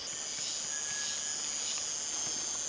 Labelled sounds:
Cinereous Tinamou (Crypturellus cinereus)
- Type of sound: song
- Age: adult
- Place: Parque natural de Porto Velho - Rondônia, Brazil
- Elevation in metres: 80
- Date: 2023-08-04 16:45
- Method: in the hand